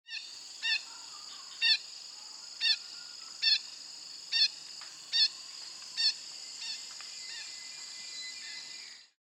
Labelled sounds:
Long-tailed Parakeet (Psittacula longicauda)
- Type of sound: flight call
- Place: Tahan hide. Taman Negara, Pahang, Malaysia
- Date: 2014-06-05 17:30
- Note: Single bird in flight